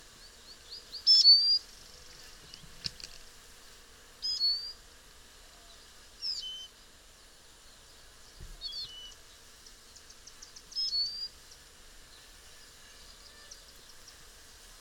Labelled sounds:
Lesser Goldfinch (Spinus psaltria)
- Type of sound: call
- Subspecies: hesperophilus
- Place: Topolobampo, Ahome, Sinaloa, Mexico
- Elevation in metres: 0
- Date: 2019-07-12 08:30